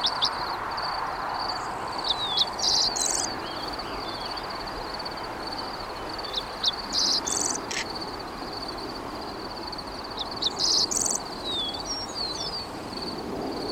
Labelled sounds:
Dickcissel (Spiza americana)
- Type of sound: song